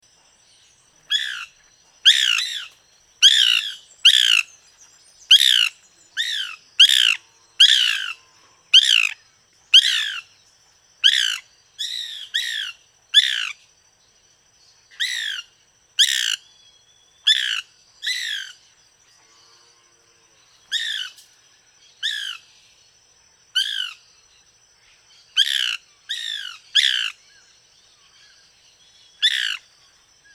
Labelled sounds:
White Woodpecker (Melanerpes candidus)
- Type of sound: call
- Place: Pousada Piuval, Transpantaneira km 12, MT, Brazil
- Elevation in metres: 120
- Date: 2012-10-11 05:50
- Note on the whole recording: natural vocalizations; calls from a group of birds in a large fruiting mango tree on the grounds of the pousada